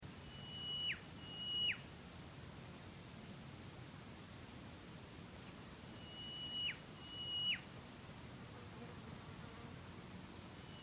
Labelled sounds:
Gilbert's Whistler (Pachycephala inornata)
- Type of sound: song
- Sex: male
- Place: Paynes Find, Western Australia, Australia
- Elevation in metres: 400
- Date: 2013-11-10 06:50
- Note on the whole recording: Call unedited. Male calling from dense mallee scrub